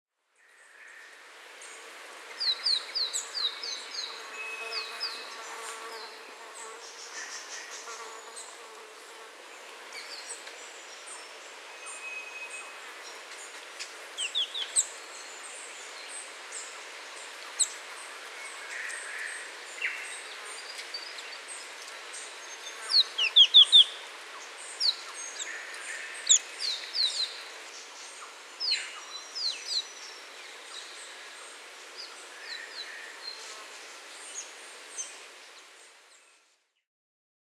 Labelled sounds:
Black-headed Honeyeater (Melithreptus affinis)
- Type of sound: call
- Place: Lune River, Huon Valley Council, Tasmania, Australia
- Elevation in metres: 50
- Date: 2020-11-17 10:30